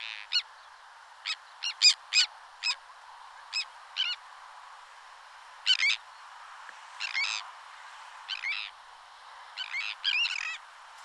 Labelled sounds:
Sandwich Tern (Thalasseus sandvicensis)
- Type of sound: call
- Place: Canet-en-Roussillon, Pyrénées-Orientales, Occitanie, France
- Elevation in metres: 0
- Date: 2017-05-26 17:18